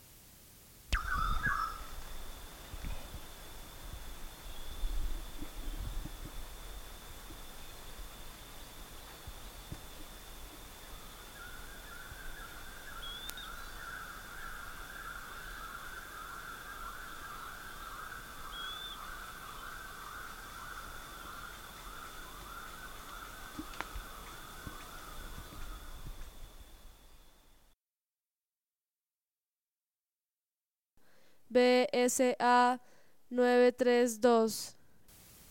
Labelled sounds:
Gorgeted Wood Quail (Odontophorus strophium)
- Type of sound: song
- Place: PNN Alto Guanentá-Reserva Cachalú, Encino, Santander, Colombia
- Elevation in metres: 2000